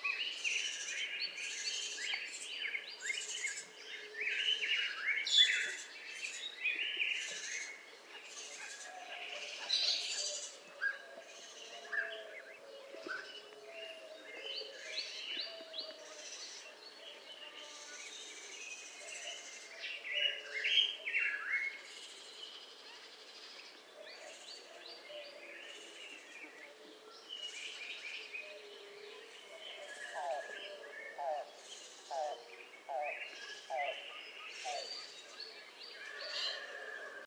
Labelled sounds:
Yellow-billed Cuckoo (Coccyzus americanus)
- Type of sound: song